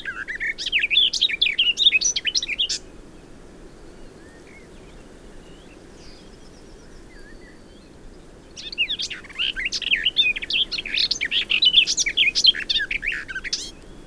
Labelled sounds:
Garden Warbler (Sylvia borin)
- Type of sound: song